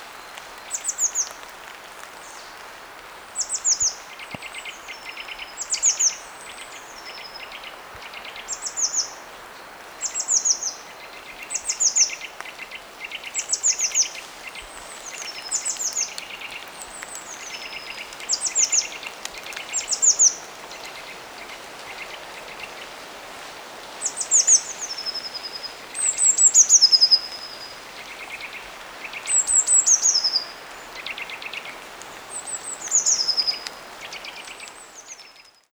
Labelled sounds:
Eurasian Blue Tit (Cyanistes caeruleus)